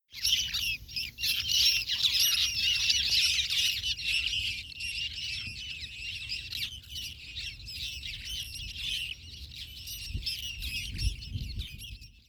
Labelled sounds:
African River Martin (Pseudochelidon eurystomina)
- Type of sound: call, flight call
- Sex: female, male
- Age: adult, juvenile
- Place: Point Denis, Komo-Mondah, Estuaire, Gabon
- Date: 2021-11-21 10:30